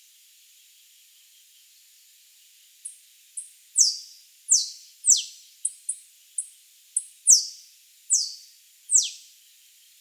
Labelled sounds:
Rusty-crowned Ground Sparrow (Melozone kieneri)
- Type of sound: call
- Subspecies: rubricata
- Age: adult
- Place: San Andrés de la Cal, Morelos, Mexico
- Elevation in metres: 1600
- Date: 2020-08-22 07:00
- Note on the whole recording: micrófono parabólico MA1Len 13" en Tascam DR-40X